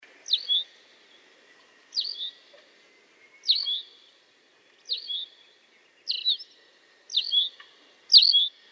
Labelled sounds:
Tawny Pipit (Anthus campestris)
- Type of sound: song
- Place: Parc eòlic de Rubió, Spain
- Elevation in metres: 700
- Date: 2011-05-11 14:10